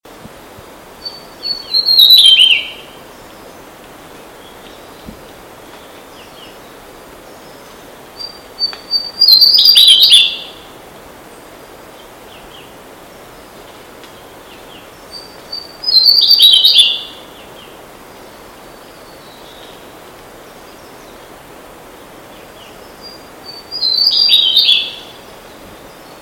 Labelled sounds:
Javan Tesia (Tesia superciliaris)
- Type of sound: song
- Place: Gede Pangrango National Park, West Java Province, Java, Indonesia
- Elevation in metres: 1700
- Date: 2015-03-21 14:00